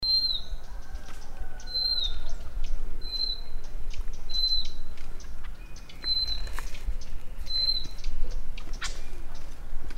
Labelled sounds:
Siberian Rubythroat (Calliope calliope)
- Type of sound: call
- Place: Pun-Pun Organic Farm, Amphoe Mae Taeng, Chang Wat Chiang Mai, Thailand
- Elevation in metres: 380
- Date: 2016-01-19 06:45
- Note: Sharp whistle sounds from a stand of dense bamboo near main farm grounds